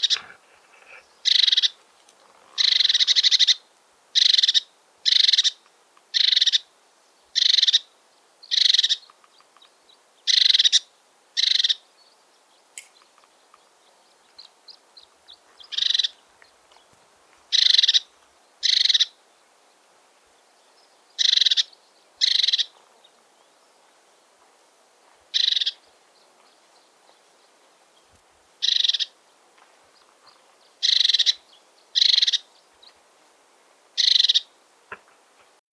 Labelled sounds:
African Blue Tit (Cyanistes teneriffae)
- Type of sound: call